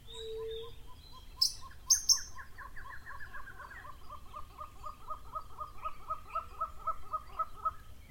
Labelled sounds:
Grey-headed Kite (Leptodon cayanensis)
- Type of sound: song
- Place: Botucatu, São Paulo, Brazil
- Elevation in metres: 850
- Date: 2018-09-07 07:30